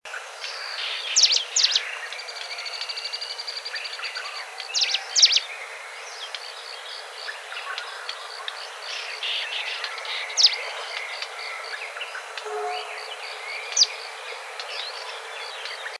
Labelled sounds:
Rufescent Prinia (Prinia rufescens)
- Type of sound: song
- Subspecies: dalatensis
- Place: Gung Ré, Di Linh District, Lam Dong, Vietnam
- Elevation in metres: 1000
- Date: 2023-03-20 06:00